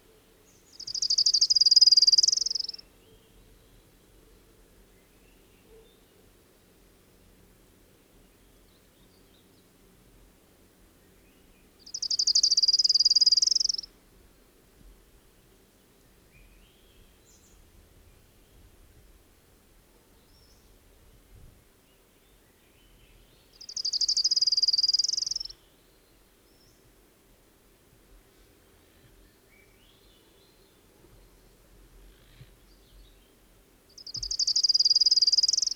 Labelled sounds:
Orange-crowned Warbler (Leiothlypis celata)
- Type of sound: song